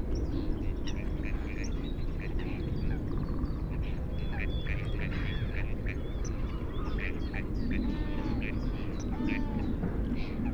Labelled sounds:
Gadwall (Mareca strepera)
- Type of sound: call
- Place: Arrondissement de Liège (near Grâce-Hollogne), Liège, Région Wallonne, Belgium
- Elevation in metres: 190
- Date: 2023-03-20 13:00